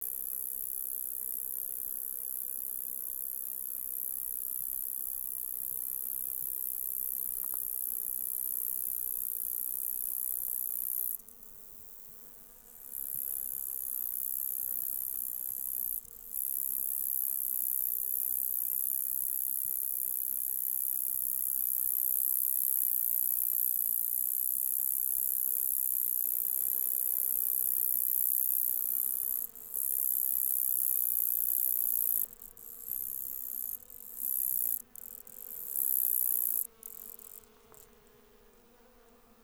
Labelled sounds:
Heath Bushcricket (Gampsocleis glabra)
- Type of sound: calling song
- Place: Eschede, Military grounds Rheinmetall, Germany
- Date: 1993-08-28